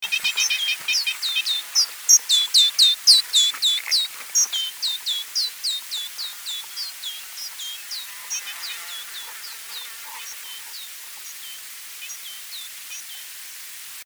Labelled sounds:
Corsican Finch (Carduelis corsicana)
- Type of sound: call
- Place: Perda Liana, Sardegna, Italy
- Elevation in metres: 1200
- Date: 2018-08-08